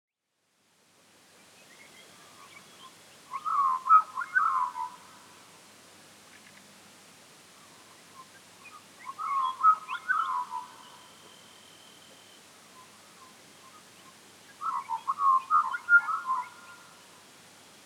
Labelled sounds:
Australian Magpie (Gymnorhina tibicen)
- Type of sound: song
- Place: Mount Wood Homestead area, Sturt NP, New South Wales, Australia
- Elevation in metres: 130
- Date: 2020-08-28 23:30